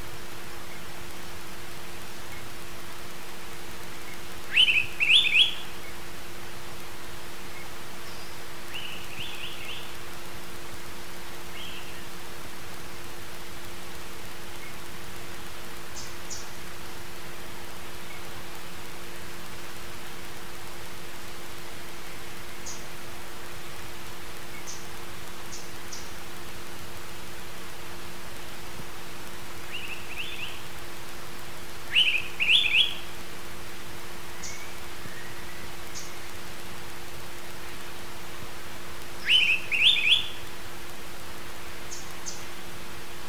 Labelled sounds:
Araripe Manakin (Antilophia bokermanni)
- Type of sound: song